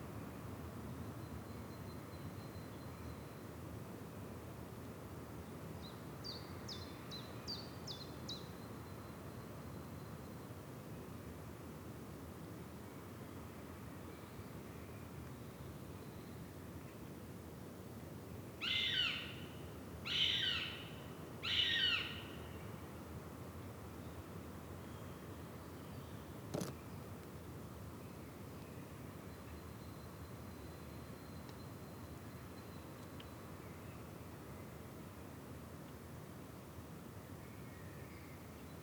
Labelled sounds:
Northern Goshawk (Accipiter gentilis)